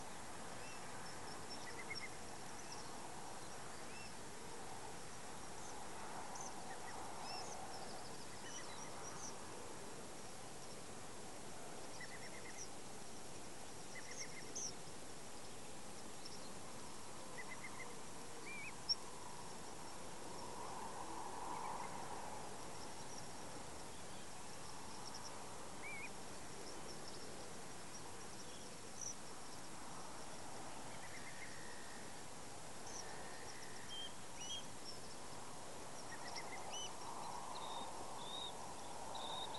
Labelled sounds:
Tree Pipit (Anthus trivialis)
- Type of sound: flight call, nocturnal flight call
- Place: Ballycotton, County Cork, Ireland
- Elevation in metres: 0
- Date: 2022-08-26 07:39